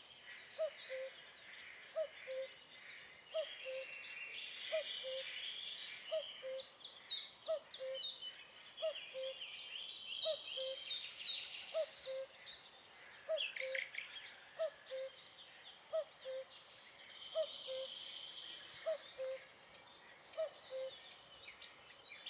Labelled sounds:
Common Cuckoo (Cuculus canorus)
- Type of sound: song